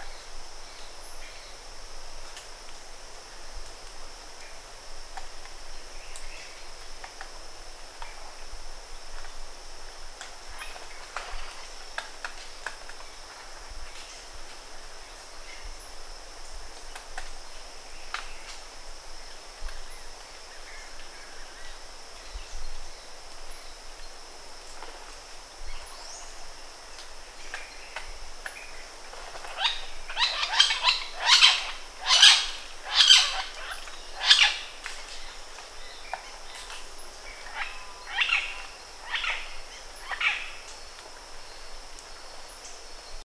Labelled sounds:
Ochre-backed Woodpecker (Celeus ochraceus)
- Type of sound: chamado/tamborilar